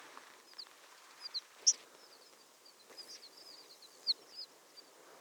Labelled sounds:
Horned Lark (Eremophila alpestris)
- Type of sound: call, flight call
- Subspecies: brandti
- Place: Chandmani, Khovd, Mongolia
- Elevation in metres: 3000
- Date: 2022-08-27 10:00